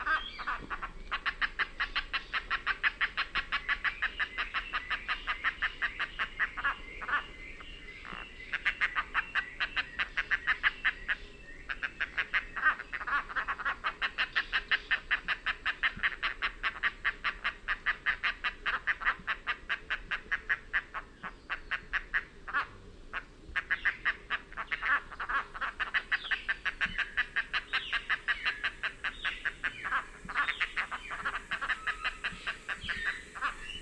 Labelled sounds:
Broad-billed Roller (Eurystomus glaucurus)
- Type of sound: call
- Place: Tsingy de Bemaraha, Madagascar
- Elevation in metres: 340
- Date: 2017-11-02 09:30